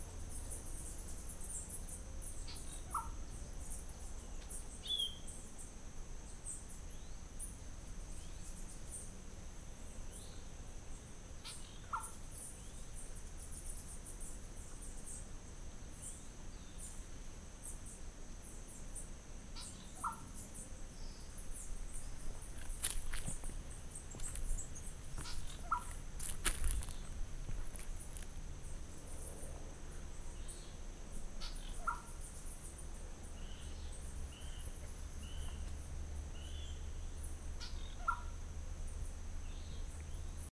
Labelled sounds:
Black-bellied Wren (Pheugopedius fasciatoventris)
- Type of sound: song